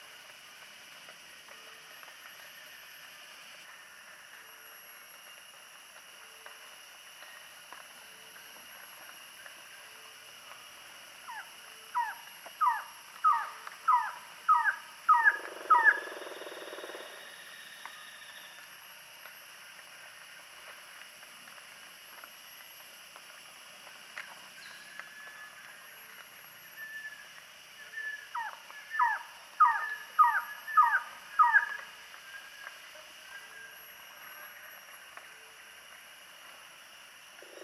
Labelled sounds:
Red-naped Trogon (Harpactes kasumba)